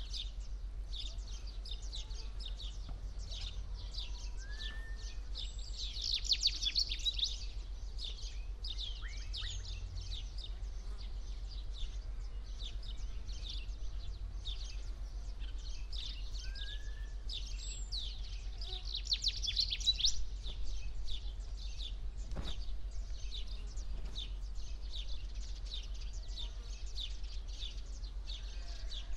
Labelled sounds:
House Bunting (Emberiza sahari)
- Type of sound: song